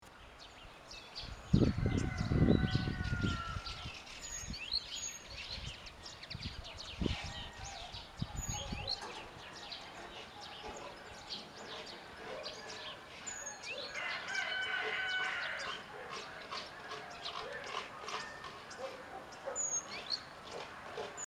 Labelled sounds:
Common Starling (Sturnus vulgaris)
- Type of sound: song
- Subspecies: vulgaris
- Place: Toky, Pidvolochys'kyi district, Ternopil's'ka oblast, Ukraine
- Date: 2017-03-05 08:55